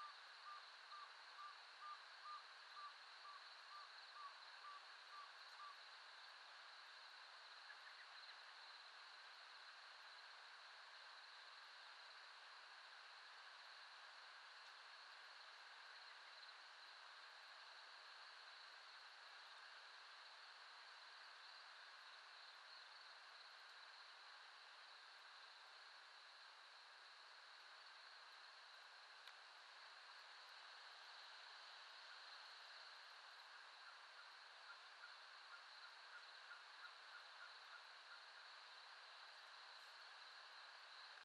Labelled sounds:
Northern Saw-whet Owl (Aegolius acadicus)
- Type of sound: song